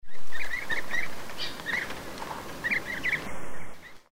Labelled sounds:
Desert Lark (Ammomanes deserti)
- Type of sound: flight call
- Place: Muscat, Muscat Governorate, Oman
- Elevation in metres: 90
- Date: 2013-12-28 13:40
- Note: Birds flying past recordist in a Wadi in arid hills east of Muscat.. Sex and age of bird unknown. Recording equipment: Telinga Pro 7 Stereo Dat Mic, Sounddevices 702